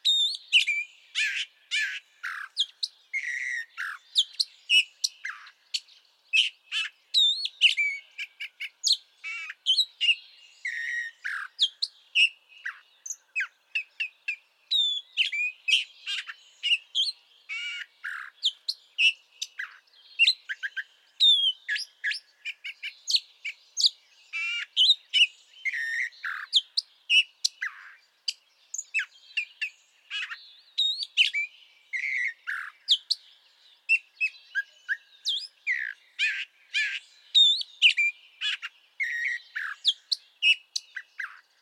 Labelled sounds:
Ocellated Thrasher (Toxostoma ocellatum)
- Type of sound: song